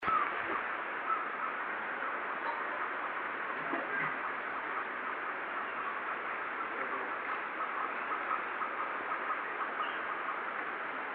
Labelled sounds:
Jungle Owlet (Glaucidium radiatum)
- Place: Tungareshwar Wildlife Sanctuary, Thane, Maharashtra, India
- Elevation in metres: 150
- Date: 2021-08-01 08:00